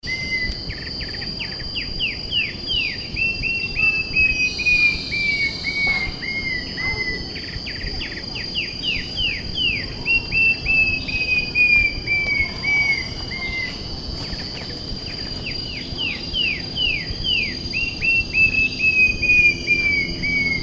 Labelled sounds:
Short-tailed Babbler (Pellorneum malaccense)
- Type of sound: song
- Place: central catchment nature reserve, Singapore
- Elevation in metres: 50
- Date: 2019-07-06 10:00